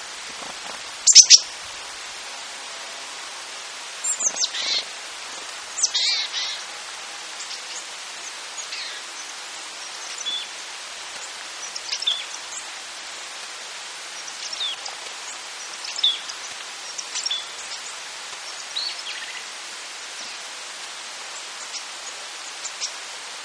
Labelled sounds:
Boreal Chickadee (Poecile hudsonicus)
- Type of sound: call